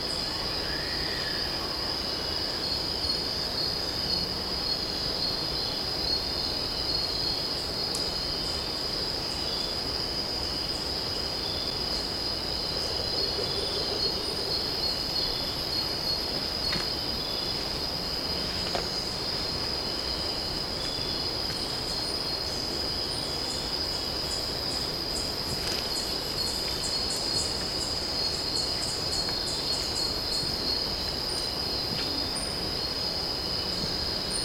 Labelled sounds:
Wattled Guan (Aburria aburri)
- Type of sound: song